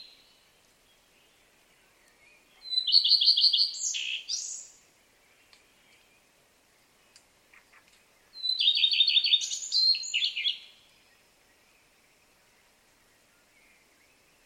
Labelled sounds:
Common Redstart (Phoenicurus phoenicurus)
- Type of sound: song